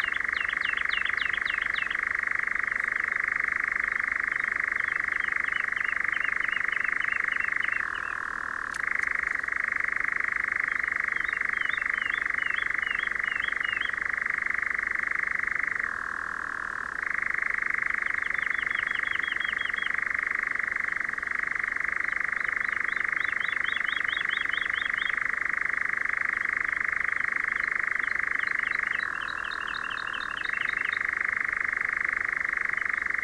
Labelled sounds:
European Nightjar (Caprimulgus europaeus)
- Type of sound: song